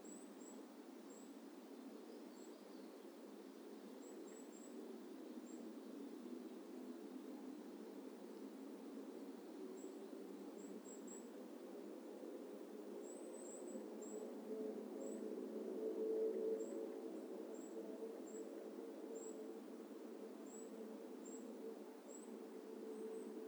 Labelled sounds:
Goldcrest (Regulus regulus)
- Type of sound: call